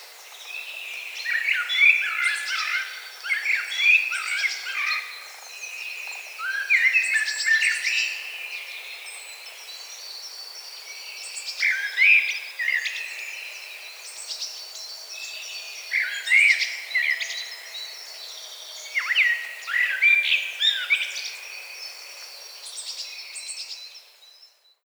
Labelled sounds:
Common Blackbird (Turdus merula)
- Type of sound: song